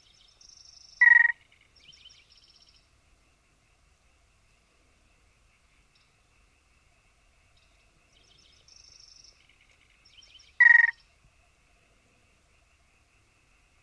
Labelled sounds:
Swinhoe's Rail (Coturnicops exquisitus)
- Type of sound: song